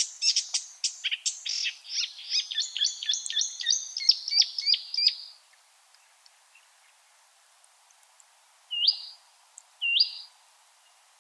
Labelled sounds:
Marsh Warbler (Acrocephalus palustris)
- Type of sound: song